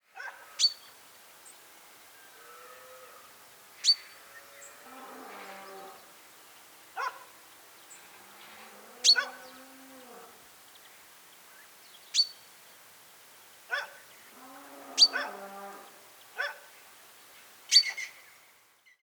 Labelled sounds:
Common Chaffinch (Fringilla coelebs)
- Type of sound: call
- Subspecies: coelebs
- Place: Les Cabannes, Tarn, Occitanie, France
- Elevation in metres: 200
- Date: 2016-10-09 12:30